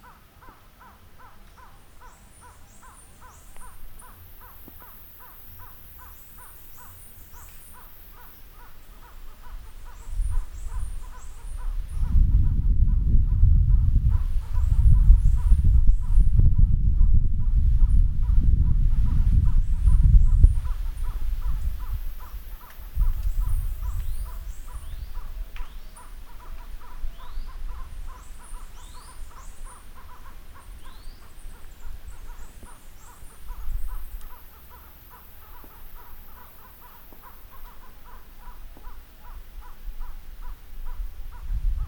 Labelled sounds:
Slaty-tailed Trogon (Trogon massena)
- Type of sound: song